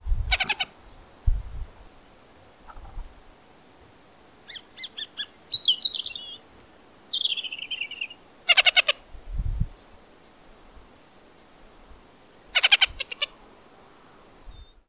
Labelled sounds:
Hen Harrier (Circus cyaneus)
- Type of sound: flight call
- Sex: male
- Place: Bon Repos sur Blavet, Côtes-d'Armor, Bretagne, France
- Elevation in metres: 240
- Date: 2021-04-24 11:00